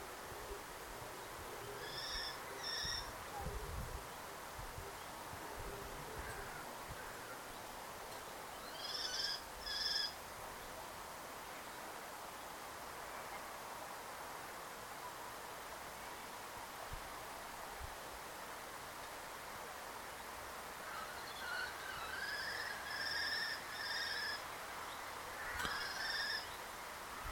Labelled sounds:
Common Kestrel (Falco tinnunculus)
- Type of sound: call
- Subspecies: tinnunculus
- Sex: male
- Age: adult
- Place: Gmina Leszno, Grądy village, Powiat warszawski zachodni, Mazowieckie, Poland
- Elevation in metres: 90
- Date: 2023-06-07 10:00
- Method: in the hand
- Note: The F is incubating. She sees male in the sky, with a food